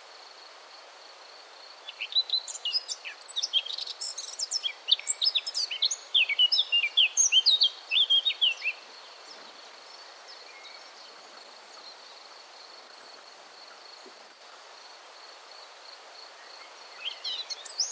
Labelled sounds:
Eurasian Blackcap (Sylvia atricapilla)
- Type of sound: song